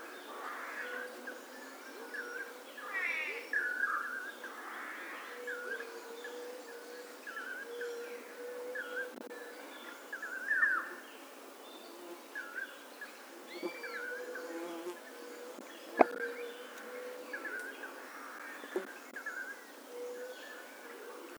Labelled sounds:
Lance-tailed Manakin (Chiroxiphia lanceolata)
- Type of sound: song